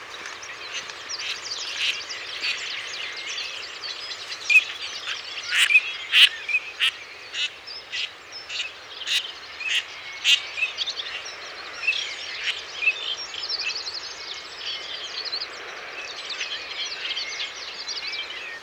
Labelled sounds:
Eurasian Teal (Anas crecca)
- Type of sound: flight call
- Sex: female, male
- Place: Arrondissement de Quimper (near Plogoff), Finistere, Brittany, France
- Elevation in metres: 0
- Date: 2024-04-17 07:30